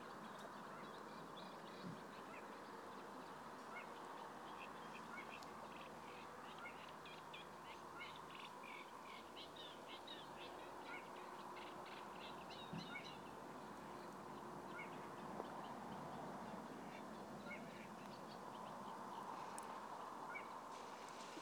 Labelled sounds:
Little Crake (Zapornia parva)
- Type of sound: song